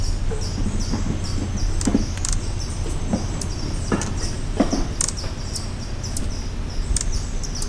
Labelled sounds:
Blue-chested Hummingbird (Polyerata amabilis)
- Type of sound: call
- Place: Canopy Tower, Panama
- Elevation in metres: 240
- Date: 2007-11-20
- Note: Human noises in background